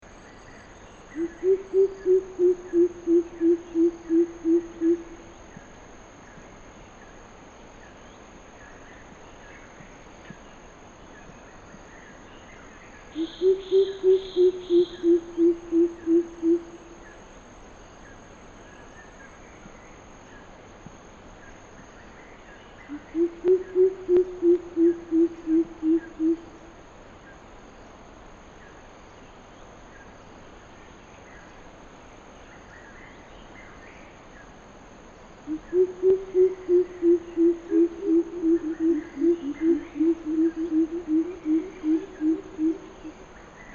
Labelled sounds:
Greater Coucal (Centropus sinensis)
- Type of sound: song
- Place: Cat Tien National Park, Cochinchina, Vietnam